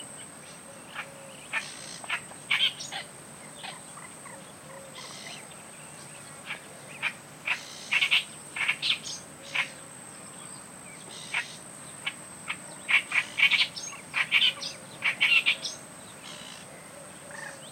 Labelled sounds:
Clamorous Reed Warbler (Acrocephalus stentoreus)
- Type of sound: song
- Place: Salalah, Dhofar Governorate, Oman
- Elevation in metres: 0
- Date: 2023-10-29 08:00